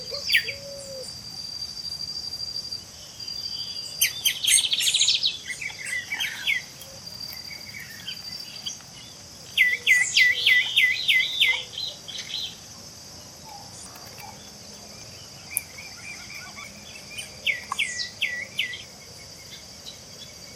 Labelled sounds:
White-winged Becard (Pachyramphus polychopterus)
- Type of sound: call, song
- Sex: male
- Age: adult
- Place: Reserva do Setor Sítio de Recreio Caraíbas-Goiânia, Goiás, Brazil
- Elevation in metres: 750
- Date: 2022-04-01 7:08